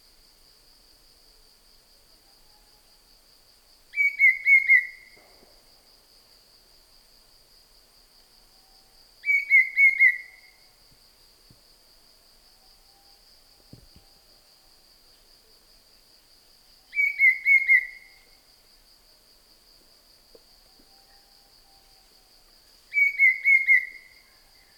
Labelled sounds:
Banded Bay Cuckoo (Cacomantis sonneratii)
- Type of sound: call